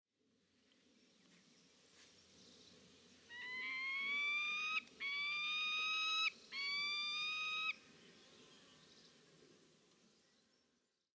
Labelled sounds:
Peregrine Falcon (Falco peregrinus)
- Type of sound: call
- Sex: male
- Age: adult
- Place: Ribera d'Ebre (near Riba-roja d'Ebre), Tarragona, Catalonia, Spain
- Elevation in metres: 70
- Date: 2024-03-10 13:21